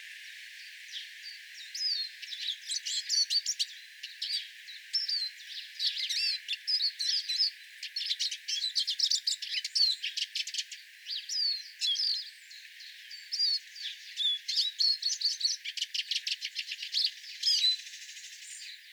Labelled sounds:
Eurasian Siskin (Spinus spinus)
- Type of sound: song